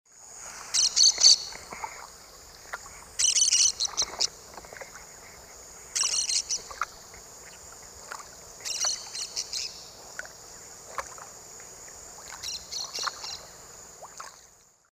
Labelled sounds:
Cobalt-winged Parakeet (Brotogeris cyanoptera)
- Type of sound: flight call, flight calls
- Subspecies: cyanoptera
- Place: Sucumbíos: 'La Selva Jungle Lodge', n bank Río Napo, Ecuador
- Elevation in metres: 220